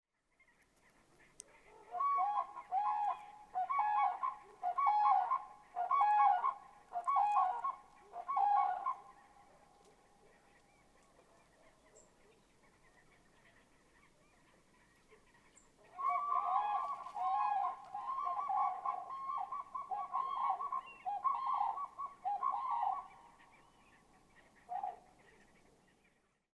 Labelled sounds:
Common Crane (Grus grus)
- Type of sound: call
- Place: Akcja Siemianowka Bird Ringing Station (near Siemianowka), Podlaskie Voivodeship, Poland
- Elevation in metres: 150
- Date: 2020-09-22 01:00